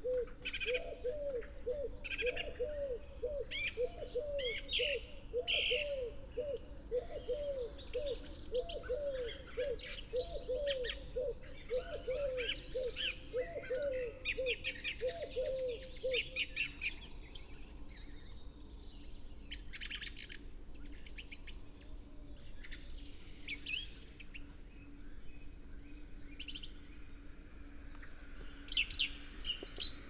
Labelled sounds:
Song Thrush (Turdus philomelos)
- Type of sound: song